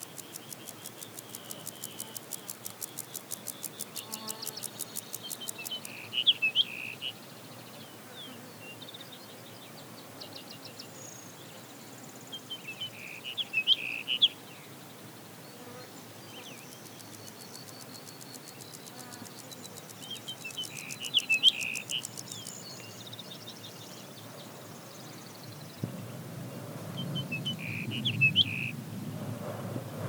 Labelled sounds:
Sagebrush Sparrow (Artemisiospiza nevadensis)
- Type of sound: song